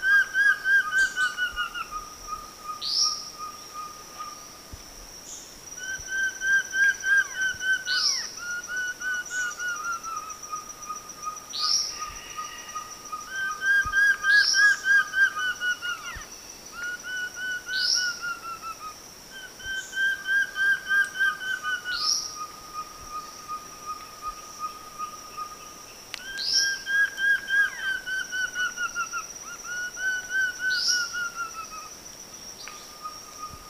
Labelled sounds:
Plumbeous Antvireo (Dysithamnus plumbeus)
- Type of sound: song